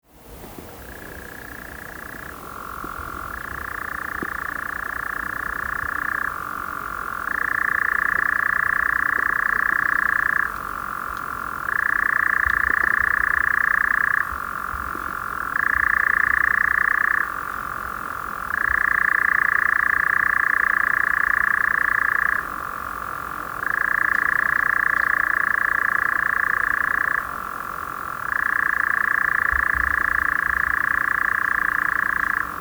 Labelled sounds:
European Nightjar (Caprimulgus europaeus)
- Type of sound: flight call, song
- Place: Metsanuka, Tartu Parish, Tartu maakond, Estonia
- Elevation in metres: 50
- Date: 2019-07-12 02:00
- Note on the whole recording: Temp +5 C